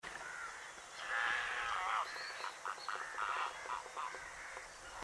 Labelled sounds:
Intermediate Egret (Ardea intermedia)
- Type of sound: flight call
- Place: Tiswadi (near Santa Cruz), North Goa, Goa, India
- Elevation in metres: 0
- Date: 2017-01-05 10:00